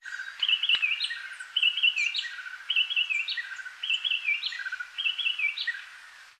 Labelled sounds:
Bar-winged Wood Wren (Henicorhina leucoptera)
- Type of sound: song
- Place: Abra Patricia road, San Martín, Peru
- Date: 2008-01-04 13:00
- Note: ID certainty 90%. (Archiv. tape 526 side A track 42 seq. A)